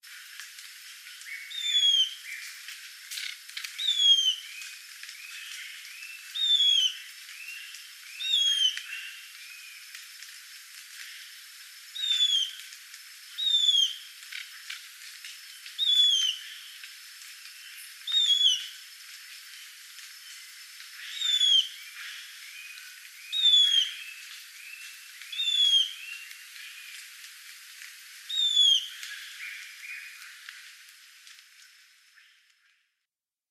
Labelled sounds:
Unicolored Antwren (Myrmotherula unicolor)
- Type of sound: song
- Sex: male
- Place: Reserva Ecológica de Guapi Açu (REGUA), RJ, Brazil
- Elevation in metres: 30
- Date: 2015-09-06 09:00